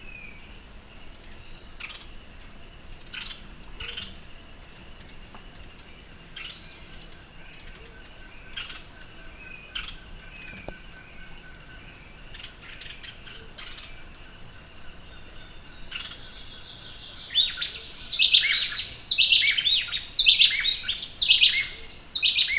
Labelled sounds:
Bay Wren (Cantorchilus nigricapillus)